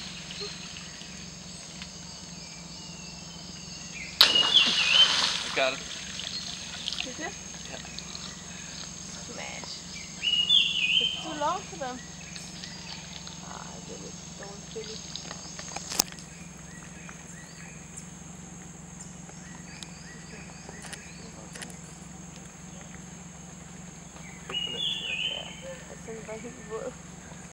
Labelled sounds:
White-chested Babbler (Pellorneum rostratum)